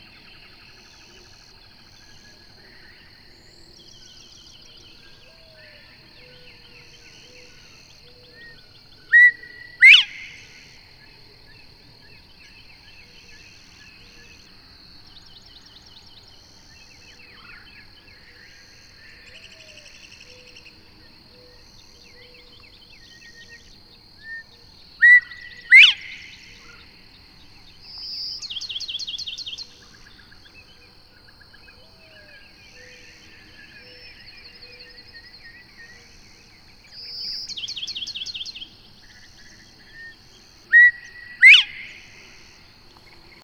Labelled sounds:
Northern Bobwhite (Colinus virginianus)
- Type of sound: song